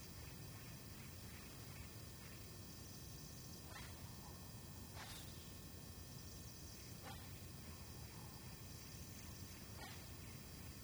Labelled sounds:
Halmahera Paradise-crow (Lycocorax pyrrhopterus)
- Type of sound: call